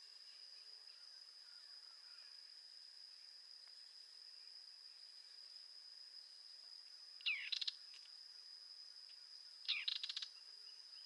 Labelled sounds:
Moustached Wren (Pheugopedius genibarbis)